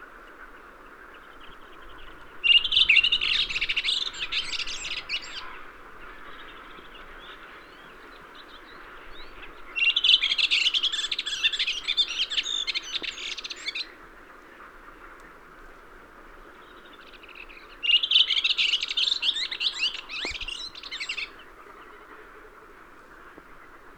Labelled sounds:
Redwing (Turdus iliacus)